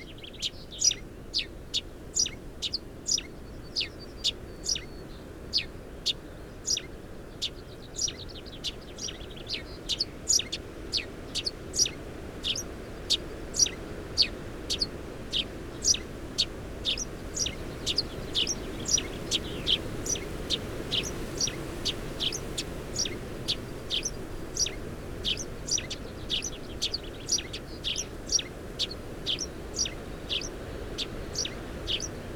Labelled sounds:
Eurasian Tree Sparrow (Passer montanus)
- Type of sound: song